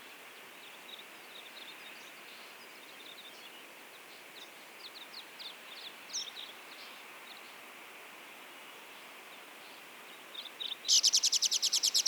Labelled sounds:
Cape Rockjumper (Chaetops frenatus)
- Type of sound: song